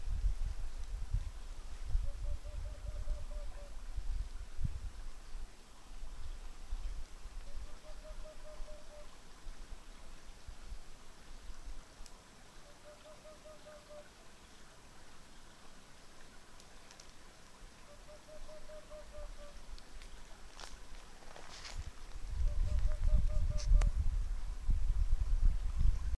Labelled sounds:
Whiskered Screech Owl (Megascops trichopsis)
- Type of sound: song
- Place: Hereford, Cochise County, Arizona, United States
- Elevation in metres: 1800
- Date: 2018-04-15 19:00